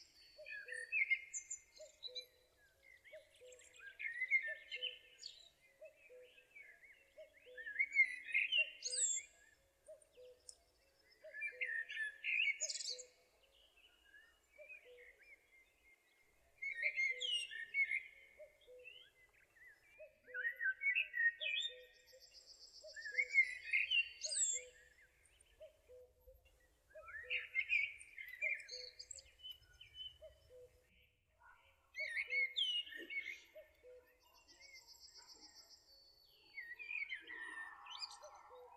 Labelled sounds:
Common Blackbird (Turdus merula)
- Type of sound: dusk song